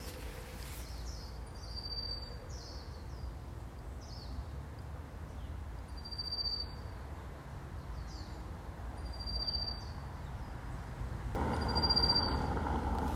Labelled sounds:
Rufous-faced Warbler (Abroscopus albogularis)
- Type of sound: song
- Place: Purple Mountain, Nanjing, Jiangsu, China
- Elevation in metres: 120
- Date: 2021-04-12 12:05